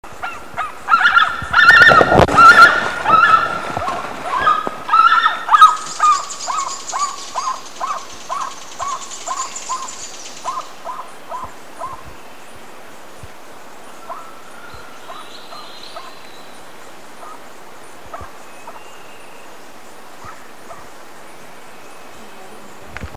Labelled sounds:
Bearded Guan (Penelope barbata)
- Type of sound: alarm call
- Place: Cerro Tambillos, Cutervo, Cajamarca, Peru
- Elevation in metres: 2300